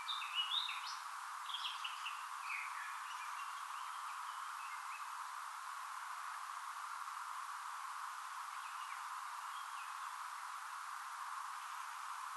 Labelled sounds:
Eurasian Blackcap (Sylvia atricapilla)
- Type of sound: song